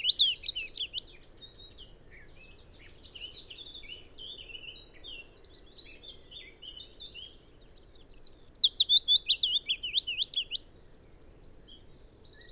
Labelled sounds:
Willow Warbler (Phylloscopus trochilus)
- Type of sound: song